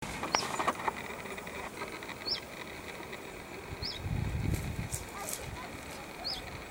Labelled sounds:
Common Chiffchaff (Phylloscopus collybita)
- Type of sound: 'sweeoo' call, call
- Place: Kempsey, Worcestershire, England, United Kingdom
- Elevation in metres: 20
- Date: 2018-02-24 15:00
- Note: 'sweeoo' calling Chiffchaffs were very common during autumn in Worcestershire, UK and small numbers of wintering birds with the 'sweeoo' call still being noted